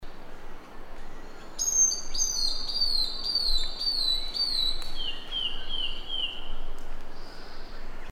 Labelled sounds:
Long-tailed Broadbill (Psarisomus dalhousiae)
- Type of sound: song
- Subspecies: dalhousiae
- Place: Eaglenest Wildlife Sanctuary, Arunachal Pradesh, India
- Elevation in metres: 1300
- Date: 2011-04-19 11:00